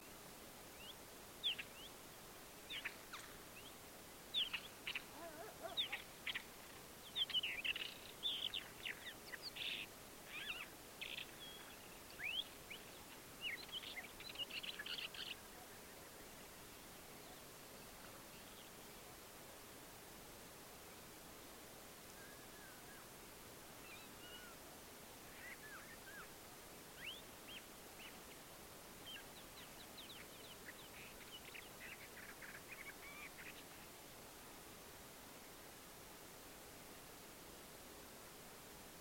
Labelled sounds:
Isabelline Wheatear (Oenanthe isabellina)
- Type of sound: song
- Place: Erdene, Töv, Mongolia
- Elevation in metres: 1600
- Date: 2017-06-01 08:00